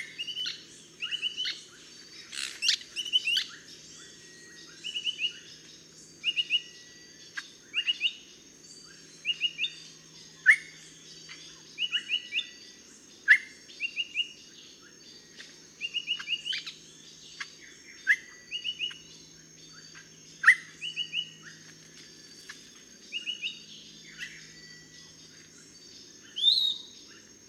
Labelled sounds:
Piratic Flycatcher (Legatus leucophaius)